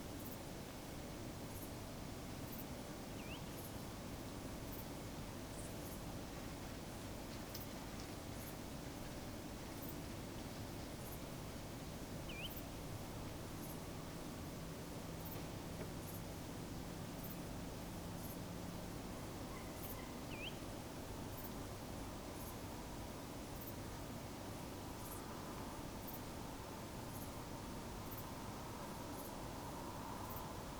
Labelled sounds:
Spotted Redshank (Tringa erythropus)
- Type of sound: nocturnal flight call